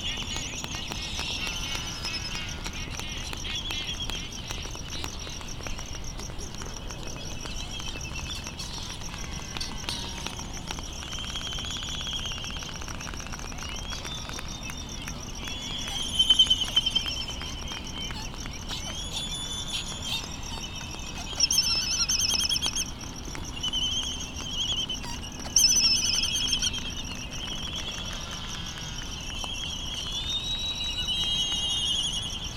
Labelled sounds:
Laysan Albatross (Phoebastria immutabilis)